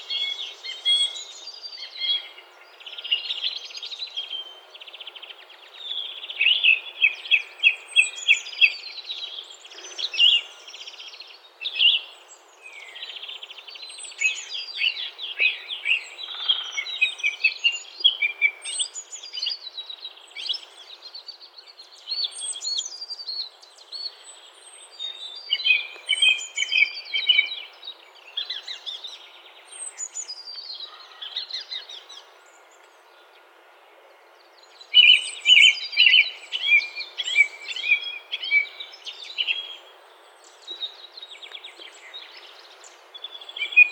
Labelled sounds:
Song Thrush (Turdus philomelos)
- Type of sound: song